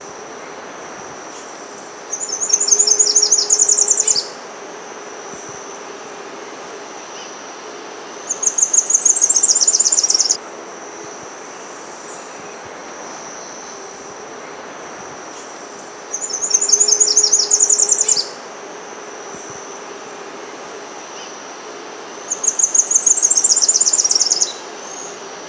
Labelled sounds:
Tropical Parula (Setophaga pitiayumi)
- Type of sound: song
- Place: Reserva El Copal, Cartago, Costa Rica
- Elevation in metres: 1000
- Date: 2019-08-28 09:00